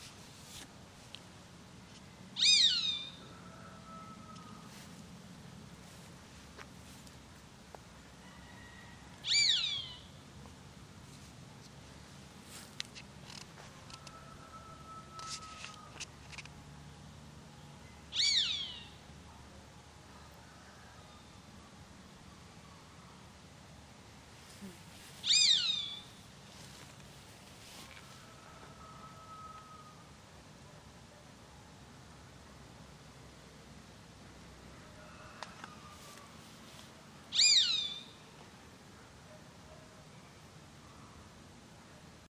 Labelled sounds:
Roadside Hawk (Rupornis magnirostris)